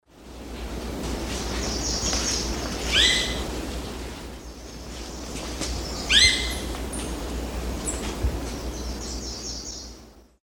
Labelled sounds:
Golden-olive Woodpecker (Colaptes rubiginosus)
- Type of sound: call
- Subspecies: buenavistae
- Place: Napo: 'Cabañas San Isidro', 1-2 km SW Cosanga, Ecuador
- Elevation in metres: 1900